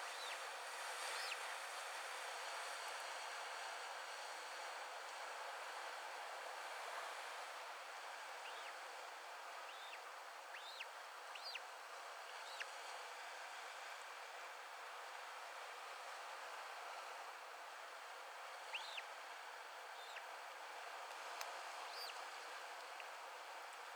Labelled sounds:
Elliot's Storm Petrel (Oceanites gracilis)